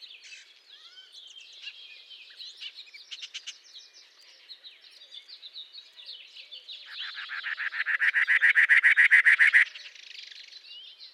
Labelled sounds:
Cactus Wren (Campylorhynchus brunneicapillus)
- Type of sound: song